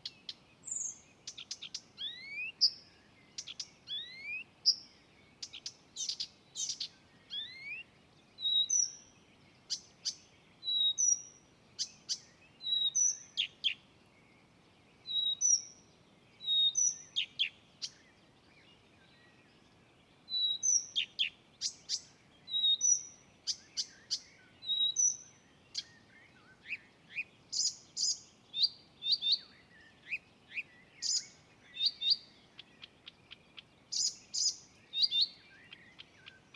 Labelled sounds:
Blyth's Reed Warbler (Acrocephalus dumetorum)
- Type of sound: song